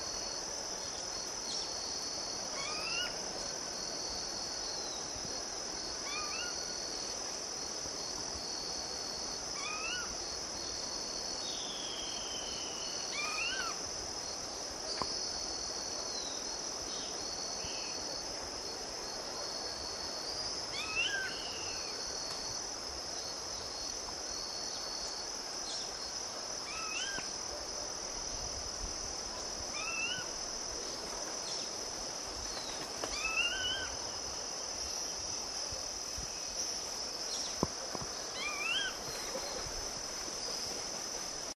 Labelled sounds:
Ecuadorian Thrush (Turdus maculirostris)
- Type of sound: call